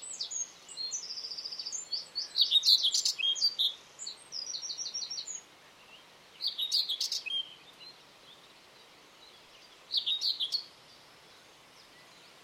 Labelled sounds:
Common Whitethroat (Curruca communis)
- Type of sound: song